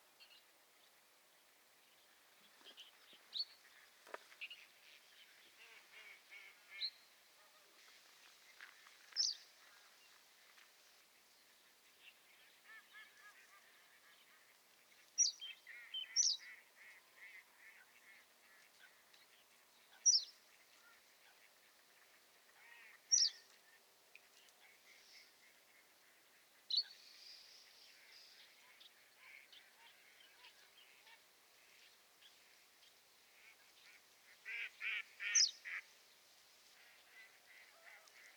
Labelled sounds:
Pallas's Reed Bunting (Emberiza pallasi)
- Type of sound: call
- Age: adult
- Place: Dongtan Nature Reserve, Chongming Island, Shanghai, China
- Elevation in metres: 0
- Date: 2023-11-27 8:03